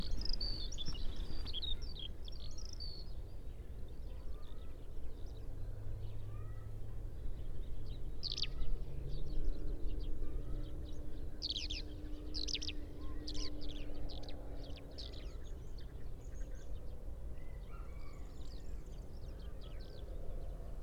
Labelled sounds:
Eurasian Skylark (Alauda arvensis)
- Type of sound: call, song
- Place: Ryedale District (near West Heslerton), North Yorkshire, England, United Kingdom
- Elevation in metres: 160
- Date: 2017-04-07 08:22